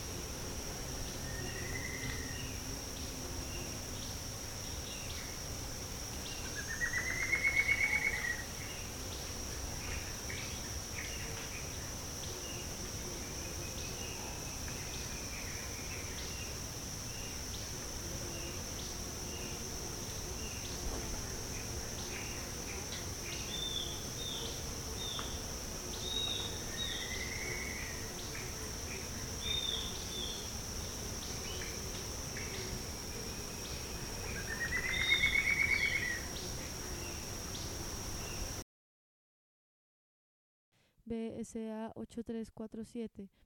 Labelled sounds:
Rusty-breasted Antpitta (Grallaricula ferrugineipectus)